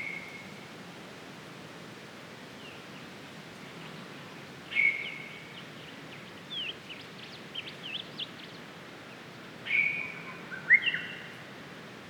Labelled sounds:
Grey Shrikethrush (Colluricincla harmonica)